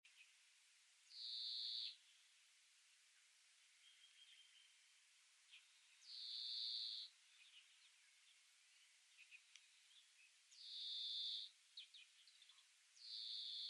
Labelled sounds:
Grey-capped Greenfinch (Chloris sinica)
- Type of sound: song
- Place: Haiwan Forest Park, Fengxian, Shanghai, China
- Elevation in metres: 0
- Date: 2018-03-18 14:00